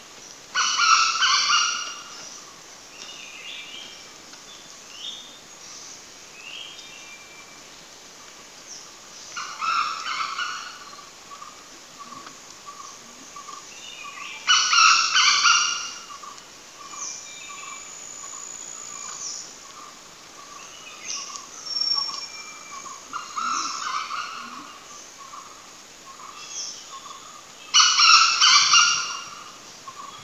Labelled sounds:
Grey Junglefowl (Gallus sonneratii)
- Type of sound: call
- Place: Kakkadampoyil, Malappuram, Kerala, India
- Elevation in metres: 650
- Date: 2017-03-19 10:00